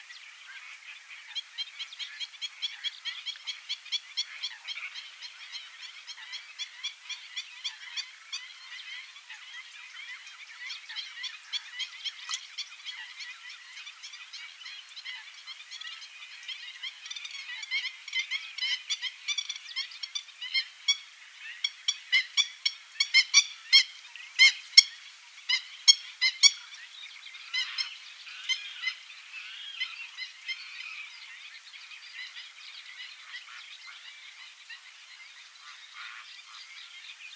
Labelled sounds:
Black-winged Stilt (Himantopus himantopus)
- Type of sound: call
- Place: Portiragnes, Hérault, Occitanie, France
- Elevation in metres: 0
- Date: 2021-05-06 06:30